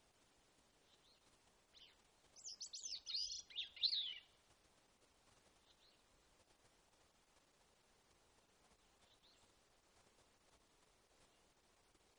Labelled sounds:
Grey-cheeked Thrush (Catharus minimus)
- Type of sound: song